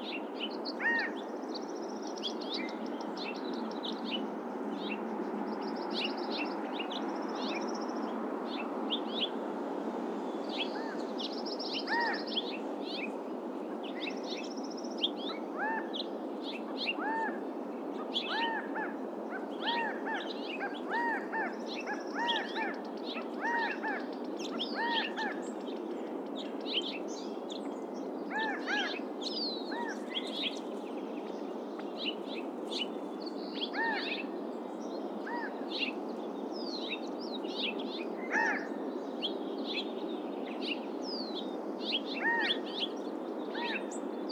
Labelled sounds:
California Quail (Callipepla californica)
- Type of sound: call